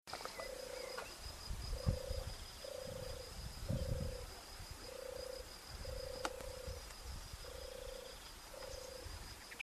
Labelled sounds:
European Turtle Dove (Streptopelia turtur)
- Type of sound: song
- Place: Santo André, Montalegre, Vila Real, Portugal
- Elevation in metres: 850
- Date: 2018-07-08 09:57